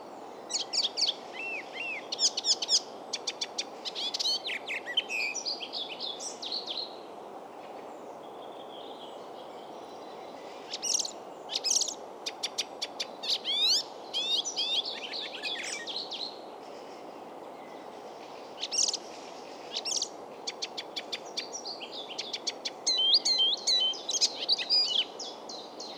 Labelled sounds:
Icterine Warbler (Hippolais icterina)
- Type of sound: song
- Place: Baggböle, Umeå, Västerbottens län, Sweden
- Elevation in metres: 10
- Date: 2017-05-22 08:00